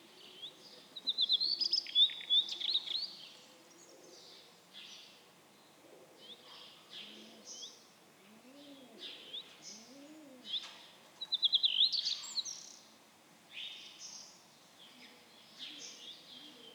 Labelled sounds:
Common Redstart (Phoenicurus phoenicurus)